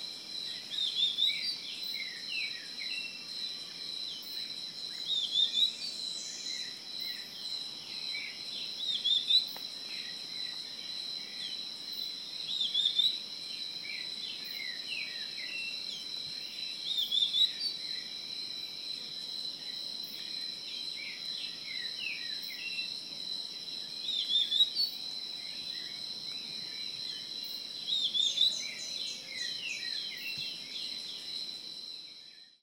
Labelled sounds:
Maranon Thrush (Turdus maranonicus)
- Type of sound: song